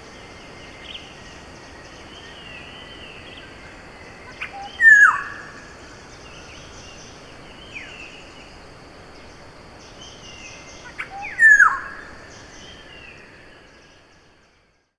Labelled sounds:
Black-hooded Oriole (Oriolus xanthornus)
- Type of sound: song